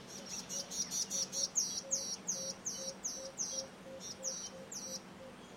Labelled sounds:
Black-winged Red Bishop (Euplectes hordeaceus)
- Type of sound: song
- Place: Palmci estate, Boubo, Sud-Bandama, Ivory Coast
- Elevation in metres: 100
- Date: 2016-09-16 11:30